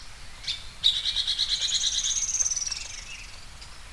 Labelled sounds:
White-spotted Woodpecker (Veniliornis spilogaster)
- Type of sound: call
- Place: Intervales National Park, Sao Paulo, Brazil
- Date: 2004-08-06 07:00
- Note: ID certainty 100%. (Archiv. tape 331 side B track 26 seq. C)